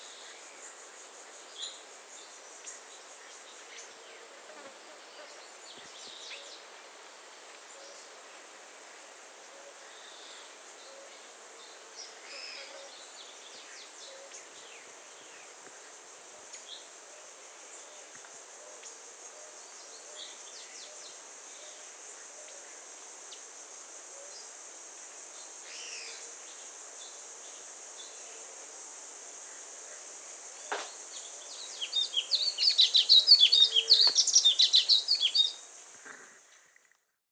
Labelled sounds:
Grey Seedeater (Sporophila intermedia)
- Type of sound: song